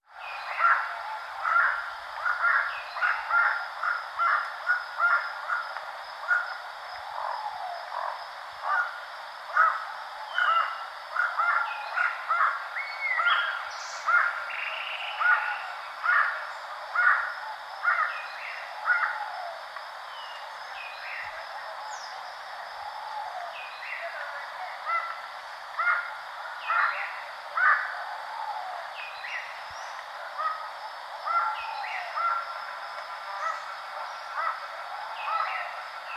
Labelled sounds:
Chestnut-tipped Toucanet (Aulacorhynchus derbianus)
- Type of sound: song
- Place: Abra Patricia road, San Martín, Peru
- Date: 2008-01-04 09:00
- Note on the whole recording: ID certainty 100%. (Archiv. tape 526 side A track 19 seq. A)